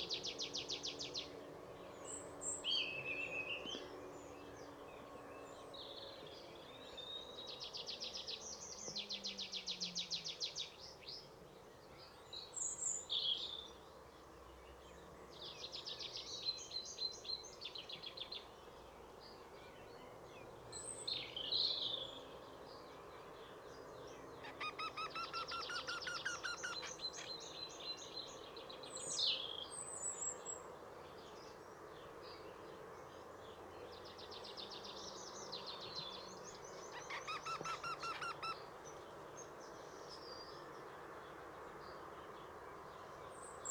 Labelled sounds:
Eurasian Wryneck (Jynx torquilla)